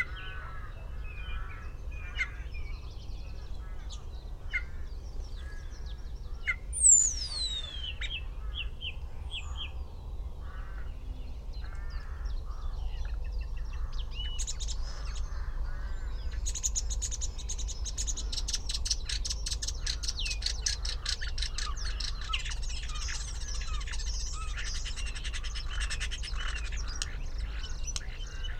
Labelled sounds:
Common Starling (Sturnus vulgaris)
- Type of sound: song